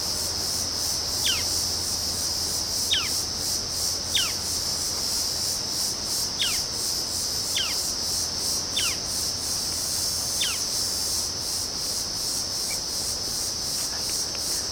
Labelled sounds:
Cherrie's Antwren (Myrmotherula cherriei)
- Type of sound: call